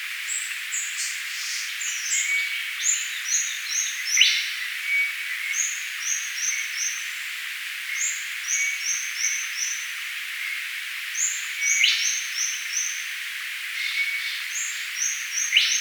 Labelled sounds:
Grey Cuckooshrike (Ceblepyris caesius)
- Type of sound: call
- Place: Funo camp, Chita Forest, southern Udzungwa Scarp, Tanzania
- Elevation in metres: 896
- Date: 2019-07-06 08:44